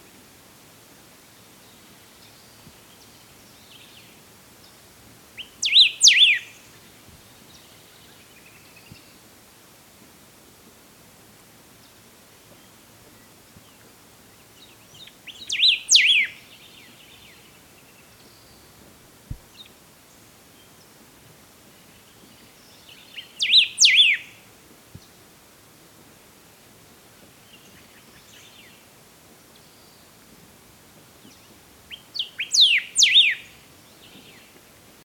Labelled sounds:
Golden-billed Saltator (Saltator aurantiirostris)
- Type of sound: song